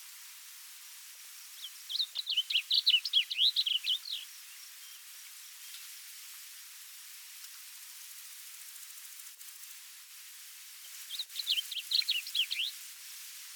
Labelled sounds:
Blue Grosbeak (Passerina caerulea)
- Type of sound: song
- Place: Wellington, County Road 3, Larimer County, Colorado, United States
- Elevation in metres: 1600
- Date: 2015-07-11 09:00